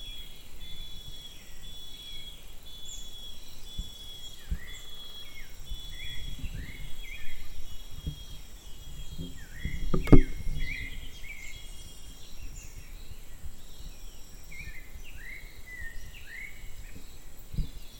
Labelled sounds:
Clay-colored Thrush (Turdus grayi)
- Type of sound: song